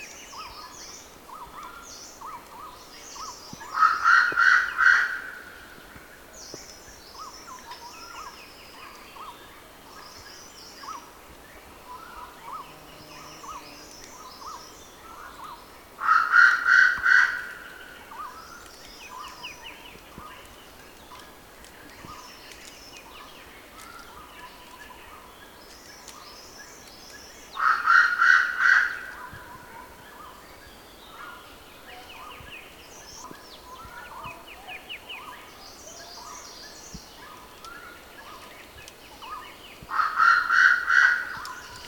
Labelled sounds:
Grey Peacock-Pheasant (Polyplectron bicalcaratum)
- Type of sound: call